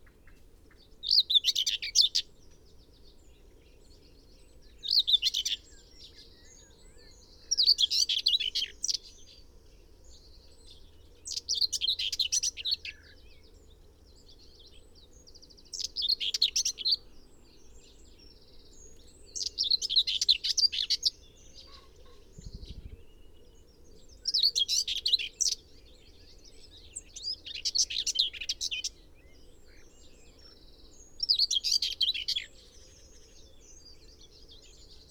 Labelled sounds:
Common Whitethroat (Curruca communis)
- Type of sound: song